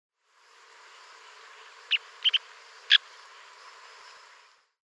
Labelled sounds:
Semipalmated Sandpiper (Calidris pusilla)
- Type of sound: call
- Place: Biolab Road, Canaveral National Seashore, Brevard County, Florida, United States
- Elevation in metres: 0
- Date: 2013-07-25 13:08